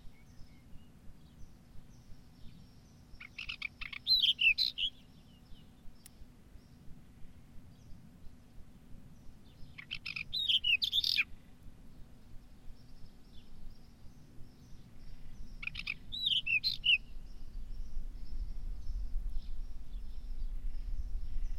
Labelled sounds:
Black Wheatear (Oenanthe leucura)
- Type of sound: song